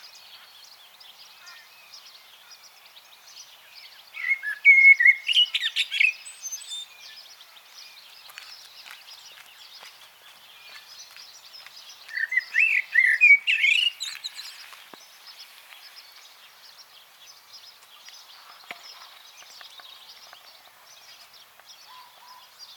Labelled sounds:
Common Blackbird (Turdus merula)
- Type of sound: song
- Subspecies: merula
- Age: adult
- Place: Sandspit, Auckland, Auckland, New Zealand
- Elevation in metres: 10
- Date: 2022-11-29 07:30
- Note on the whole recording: Single individual perched and calling from top of telephone pole